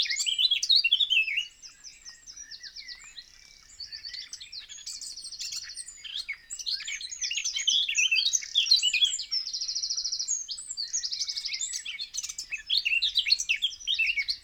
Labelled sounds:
Eurasian Blackcap (Sylvia atricapilla)
- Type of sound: song